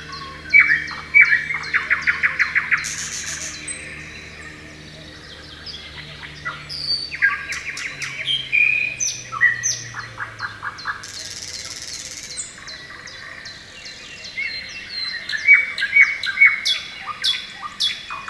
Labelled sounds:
Thrush Nightingale (Luscinia luscinia)
- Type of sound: song